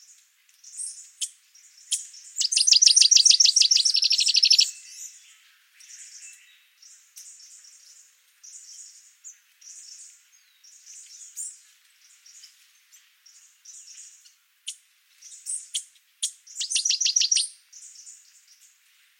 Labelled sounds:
Black-fronted Brushfinch (Atlapetes nigrifrons)
- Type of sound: song
- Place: Cesar, Manaure, Serranía del Perijá, arriba de El Cinco, Colombia
- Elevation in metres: 2800
- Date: 2016-12-15 06:00